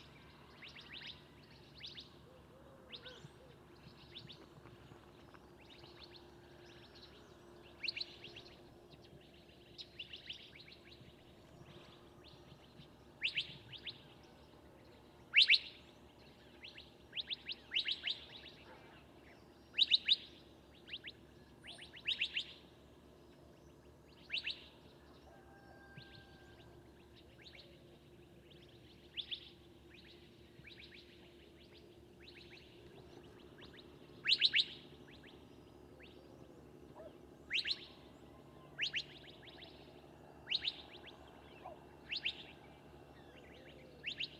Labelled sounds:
Curve-billed Thrasher (Toxostoma curvirostre)
- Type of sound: call